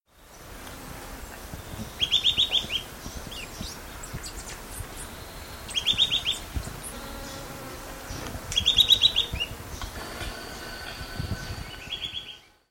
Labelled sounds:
Orange-bellied Manakin (Lepidothrix suavissima)
- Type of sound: song
- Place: La Escalera, Bolívar, Venezuela
- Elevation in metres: 1400
- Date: 2015-02-10 00:00